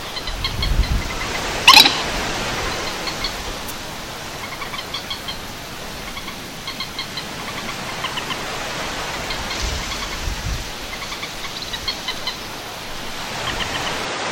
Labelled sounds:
Common Moorhen (Gallinula chloropus)
- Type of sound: call
- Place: tp sam son thanh hoa, Vietnam
- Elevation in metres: 4
- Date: 2014-08-15 23:30